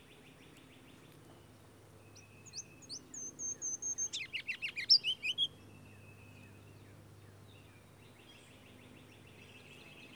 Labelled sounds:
Ruby-crowned Kinglet (Corthylio calendula)